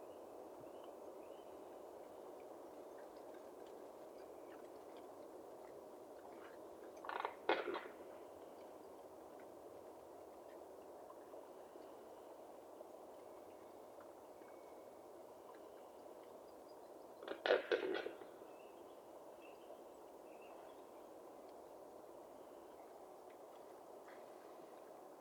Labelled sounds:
Western Capercaillie (Tetrao urogallus)